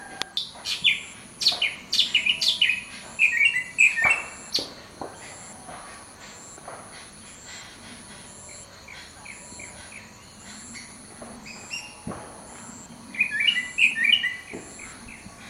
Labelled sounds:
Bronzed Drongo (Dicrurus aeneus)
- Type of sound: song
- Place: Manipal, Udupi, Karnataka, India
- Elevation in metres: 30
- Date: 2019-10-28 09:30